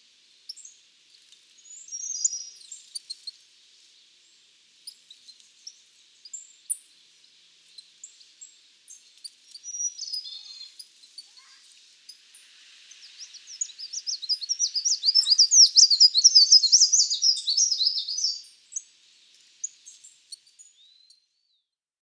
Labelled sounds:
Collared Whitestart (Myioborus torquatus)
- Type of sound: song